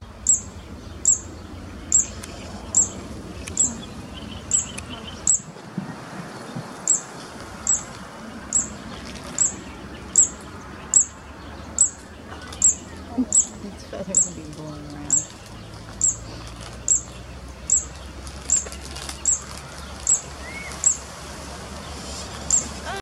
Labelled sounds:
Zitting Cisticola (Cisticola juncidis)
- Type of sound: call
- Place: Baix Llobregat (near Viladecans), Barcelona, Catalunya, Spain
- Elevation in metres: 0
- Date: 2019-05-13 11:00